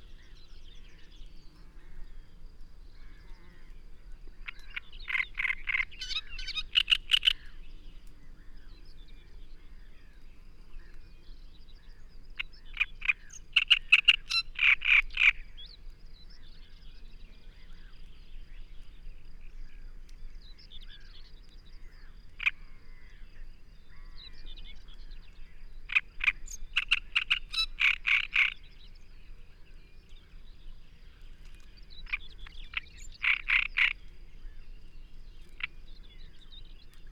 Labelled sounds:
Great Reed Warbler (Acrocephalus arundinaceus)
- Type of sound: song